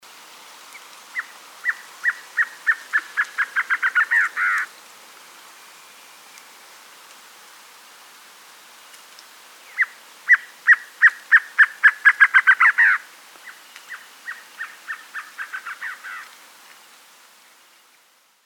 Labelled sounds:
Silvery-cheeked Antshrike (Sakesphorus cristatus)
- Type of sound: song
- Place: Chapada do Araripe. National Forest above Barbalha, Brazil
- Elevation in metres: 900
- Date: 2001-11-15 06:37
- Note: National Forest above Barbalha. Caatinga. Male in foreground